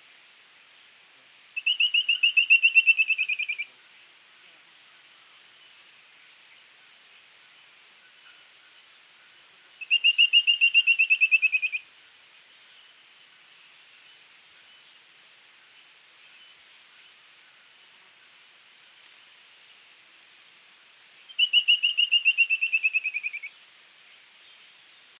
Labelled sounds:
Rufous-backed Antvireo (Dysithamnus xanthopterus)
- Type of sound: song